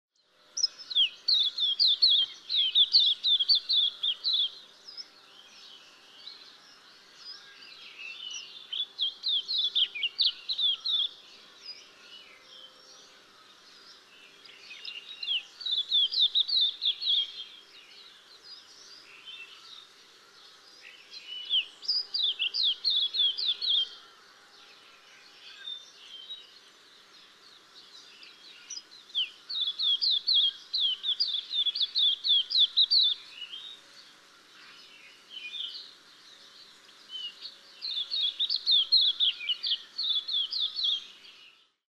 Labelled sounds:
Cape White-eye (Zosterops virens)
- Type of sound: song
- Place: Paarl Mountain area, Paarl, Western Cape, South Africa
- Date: 2017-09-17 07:00